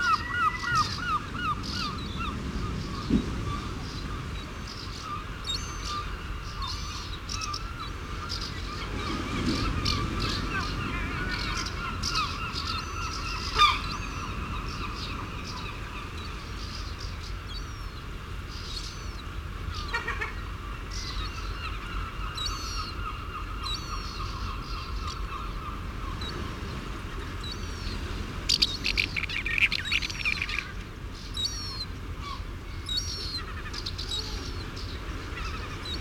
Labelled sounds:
Common House Martin (Delichon urbicum)